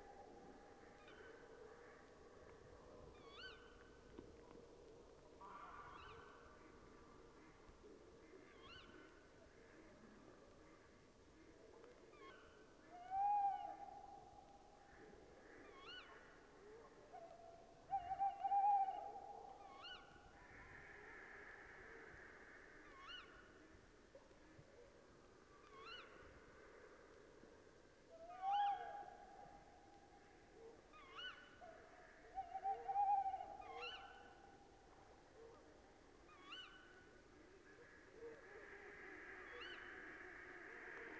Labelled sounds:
Tawny Owl (Strix aluco)